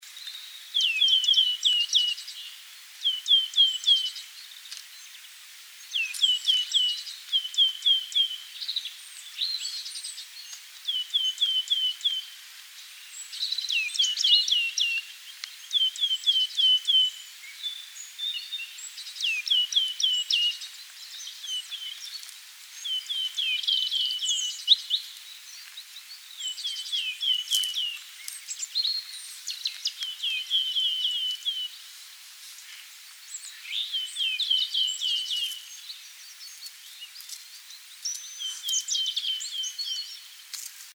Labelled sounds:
Caspian Tit (Poecile hyrcanus)
- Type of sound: song
- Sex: male
- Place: Mastail, Lerik, Ardabil Province, Azerbaijan
- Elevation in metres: 1200
- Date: 2022-03-02 11:00